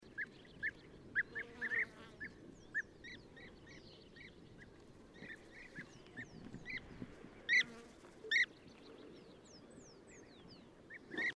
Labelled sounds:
European Bee-eater (Merops apiaster)
- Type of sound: flight call
- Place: Tanomah Tourist Park, Aseer Province, Saudi Arabia
- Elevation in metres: 2300
- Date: 2022-08-18 12:00